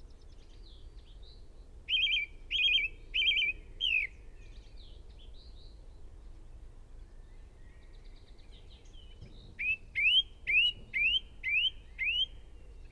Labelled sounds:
Song Thrush (Turdus philomelos)
- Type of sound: song